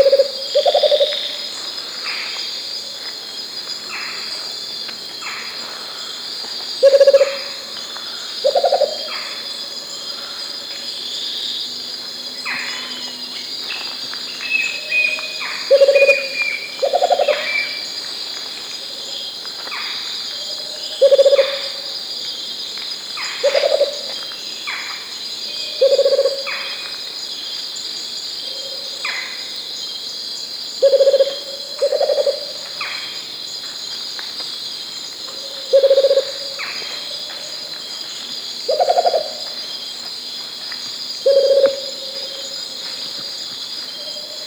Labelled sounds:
Rufous-capped Motmot (Baryphthengus ruficapillus)
- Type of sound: song